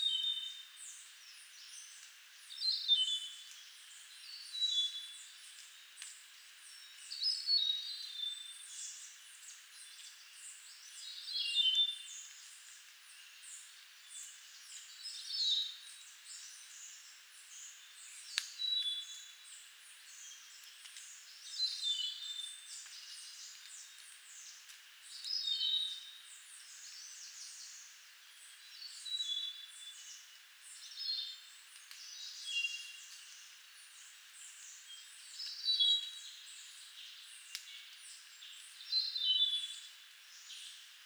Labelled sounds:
Russet Nightingale-Thrush (Catharus occidentalis)
- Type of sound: song